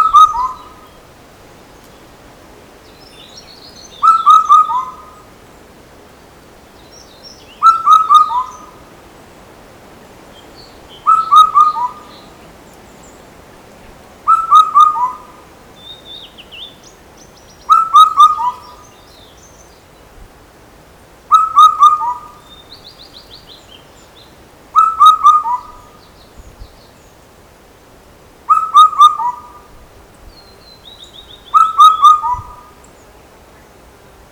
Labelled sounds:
Indian Cuckoo (Cuculus micropterus)
- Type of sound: song